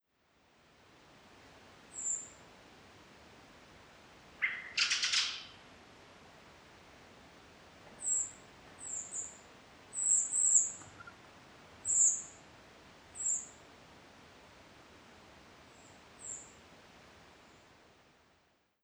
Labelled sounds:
Redwing (Turdus iliacus)
- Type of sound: call
- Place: Överrödå, Umeå, Västerbottens län, Sweden
- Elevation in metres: 280
- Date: 2021-09-17 20:00